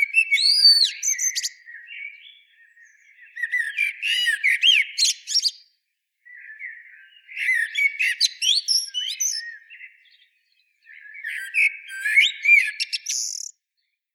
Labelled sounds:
Common Blackbird (Turdus merula)
- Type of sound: song